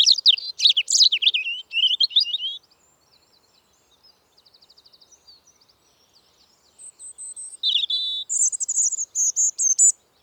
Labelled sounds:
European Robin (Erithacus rubecula)
- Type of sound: song